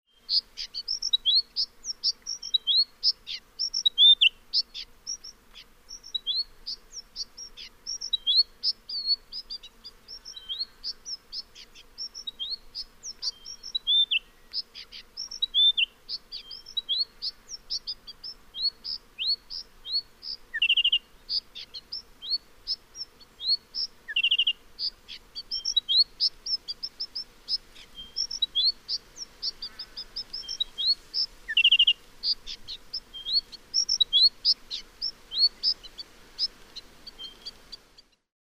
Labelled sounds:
Inland Thornbill (Acanthiza apicalis)
- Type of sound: song
- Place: Wyperfeld National Park, Victoria, Australia
- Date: 2023-10-17 16:00